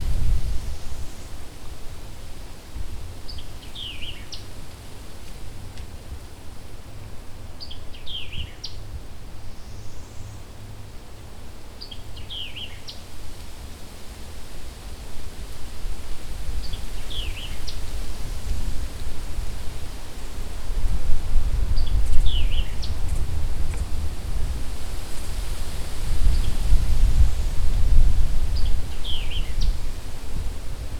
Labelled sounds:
White-eyed Vireo (Vireo griseus)
- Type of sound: song
- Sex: male
- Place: Tulsa, Tulsa County, Oklahoma, United States
- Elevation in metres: 260
- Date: 2020-05-02 11:00